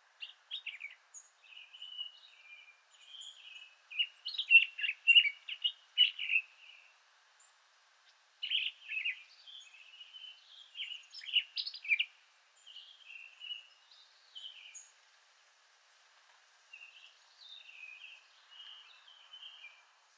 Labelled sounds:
Townsend's Solitaire (Myadestes townsendi)